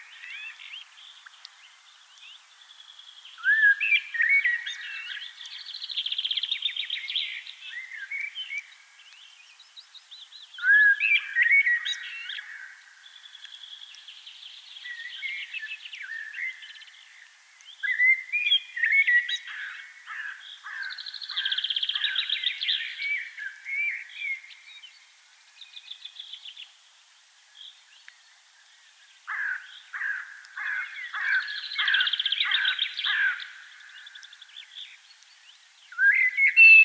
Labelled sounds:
Common Blackbird (Turdus merula)
- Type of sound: song